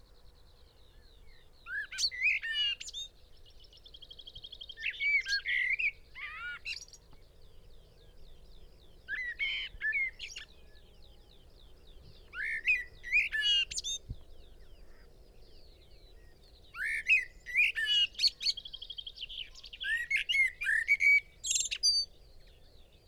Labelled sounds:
Common Blackbird (Turdus merula)
- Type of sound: song